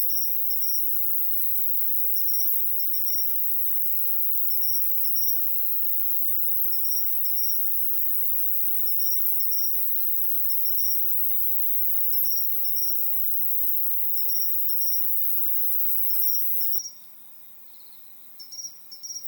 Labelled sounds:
Ruspolia lineosa
- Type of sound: calling song